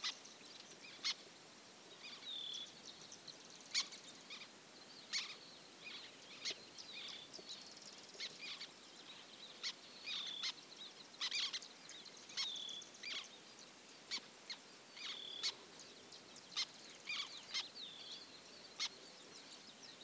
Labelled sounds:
Black Tern (Chlidonias niger)
- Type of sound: alarm call